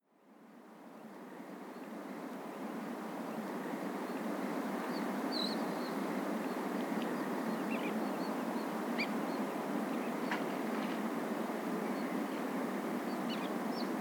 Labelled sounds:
Elegant Tern (Thalasseus elegans)
- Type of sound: call
- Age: adult
- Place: Morro Bay State Park Campground (near Morro Bay), San Luis Obispo County, California, United States
- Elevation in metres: 0
- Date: 2022-09-11 16:47
- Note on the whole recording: Small cotillion of Elegant Terns flying, diving, feeding over marina